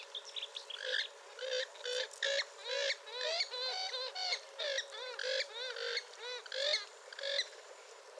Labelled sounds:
Western Swamphen (Porphyrio porphyrio)
- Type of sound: alarm call, call
- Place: Camargue Natural Regional Park (near Arles), Bouches-du-Rhône, Provence-Alpes-Côte d'Azur, France
- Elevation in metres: 0
- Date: 2019-09-14 14:00